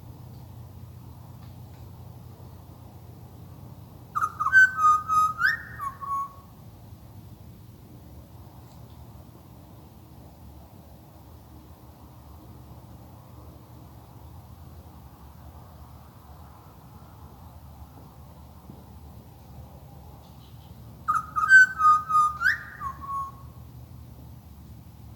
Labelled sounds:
Pied Butcherbird (Cracticus nigrogularis)
- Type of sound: dawn song